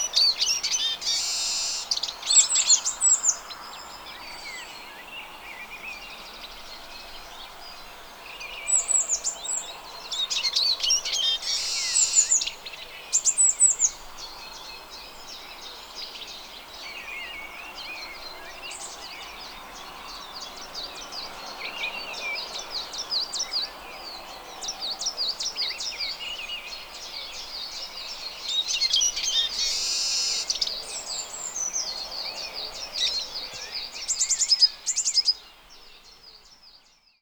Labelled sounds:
Eurasian Siskin (Spinus spinus)
- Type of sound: song